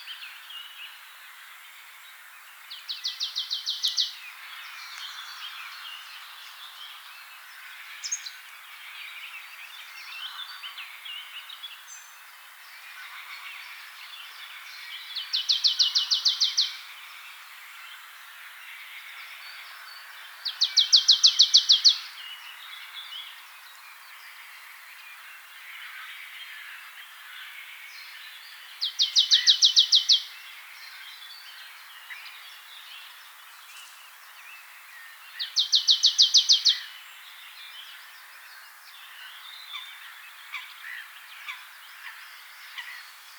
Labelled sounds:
Marsh Tit (Poecile palustris)
- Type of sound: song